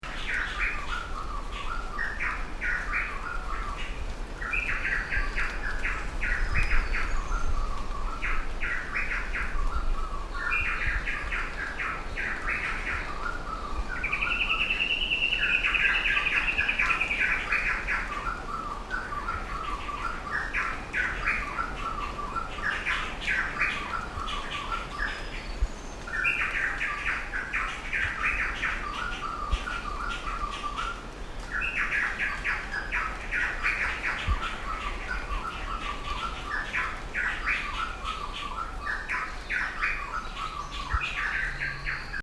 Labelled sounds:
Chowchilla (Orthonyx spaldingii)
- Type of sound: song
- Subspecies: melasmenus
- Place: Mt Lewis, Atherton Tableland, Qld, Australia
- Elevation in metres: 1000